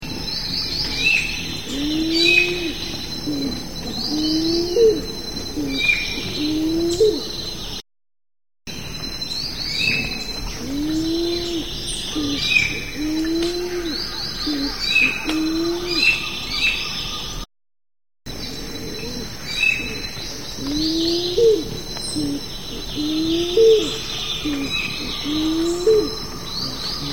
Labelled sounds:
Scaled Pigeon (Patagioenas speciosa)
- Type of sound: song
- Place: Antofagasta, Riberalta, Beni, Bolivia
- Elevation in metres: 135
- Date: 1995-06-16 6:45
- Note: Consists of three parts. Intervals between songs were 22 and 45 seconds. Along the river beyond the village